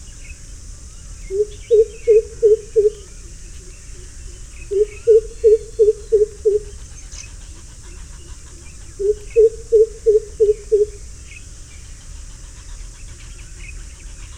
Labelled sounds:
Greater Coucal (Centropus sinensis)
- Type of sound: call